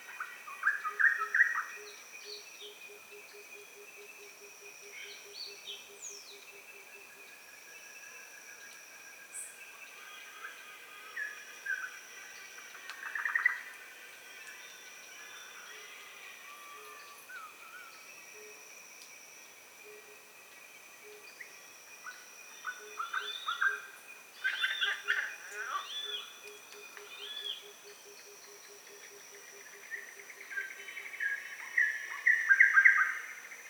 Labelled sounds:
Yellow-casqued Hornbill (Ceratogymna elata)